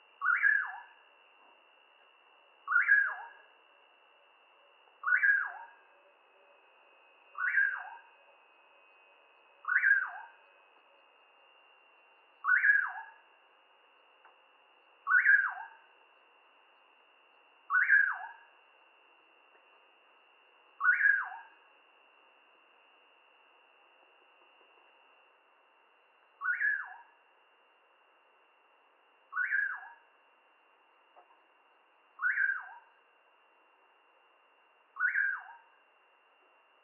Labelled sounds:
Pauraque (Nyctidromus albicollis)
- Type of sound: song